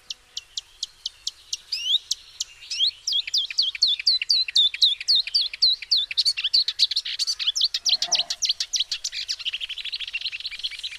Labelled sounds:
Marsh Warbler (Acrocephalus palustris)
- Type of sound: song